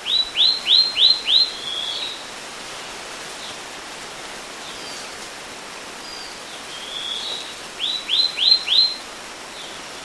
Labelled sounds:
Broad-billed Flycatcher (Myiagra ruficollis)
- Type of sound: song